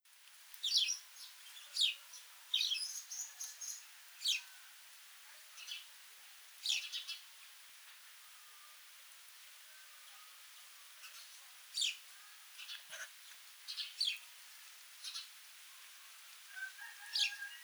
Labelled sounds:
Iago Sparrow (Passer iagoensis)
- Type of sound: call
- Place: Jardim Botanico, Ilhas de Sotavento, Cape Verde
- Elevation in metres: 360
- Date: 2018-03-05 12:00
- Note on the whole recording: Same birds as XC405140